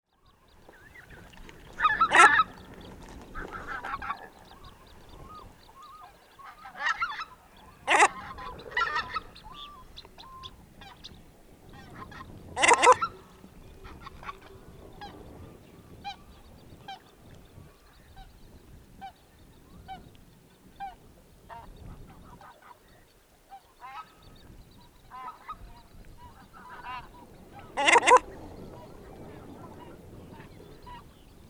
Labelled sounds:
Baikal Teal (Sibirionetta formosa)
- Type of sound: call
- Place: Lena Delta -- Ross's Gull breeding island, Sakha Republic, Russian Federation
- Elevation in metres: 0
- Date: 2017-06-30 13:30
- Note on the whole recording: Natural vocalization; calls from the same male as in XC380274, given about five minutes after that recording and after the bird had flown a short distance to another point in the pool and began actively foraging. Lots of sounds of the bird foraging in this cut, especially in the latter half. eBird list here